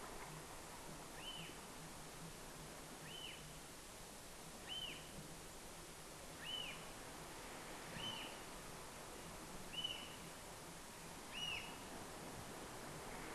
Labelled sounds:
Black Oystercatcher (Haematopus bachmani)
- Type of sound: call
- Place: Little Faraday Island, Haida Gwaii, British Columbia, Canada
- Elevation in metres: 10
- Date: 2013-03-22 08:30
- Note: SM2, not modified; recorder is approximately 60m from shoreline